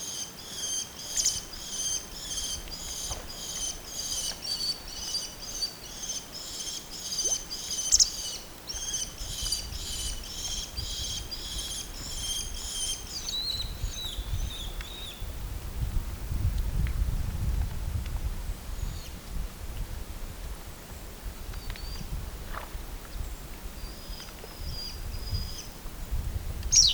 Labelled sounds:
Red-footed Falcon (Falco vespertinus)
- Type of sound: begging call